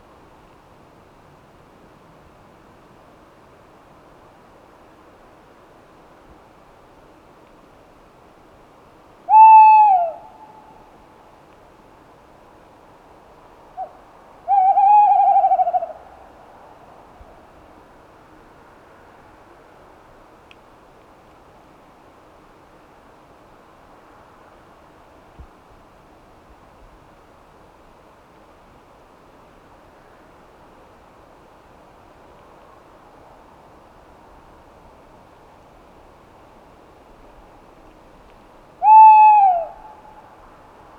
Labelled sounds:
Tawny Owl (Strix aluco)
- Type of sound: song